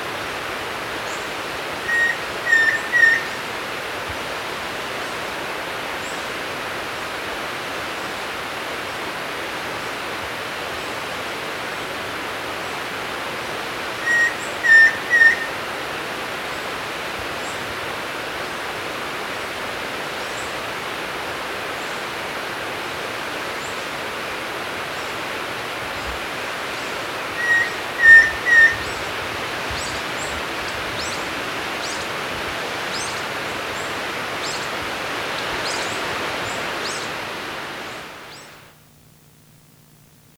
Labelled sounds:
White-bellied Antpitta (Grallaria hypoleuca)
- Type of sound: song